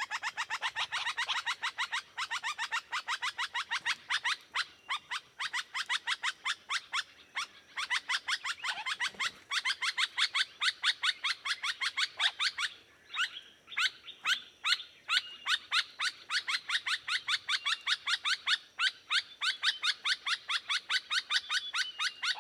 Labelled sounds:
Dark-capped Bulbul (Pycnonotus tricolor)
- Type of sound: call